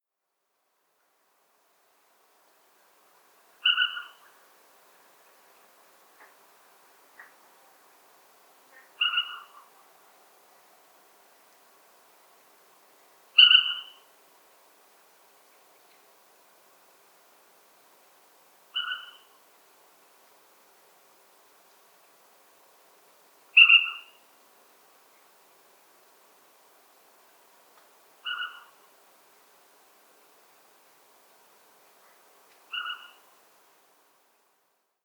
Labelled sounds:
Little Owl (Athene noctua)
- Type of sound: song
- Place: Arnhem, Arnhem, Gelderland, Netherlands
- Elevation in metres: 10
- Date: 2019-08-23 02:40